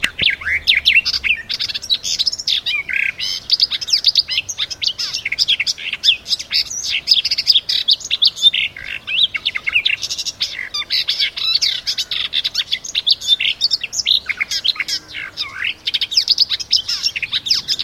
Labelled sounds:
Garden Warbler (Sylvia borin)
- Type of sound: song
- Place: Hamois, Belgium
- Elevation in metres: 260
- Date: 2015-05-12 14:00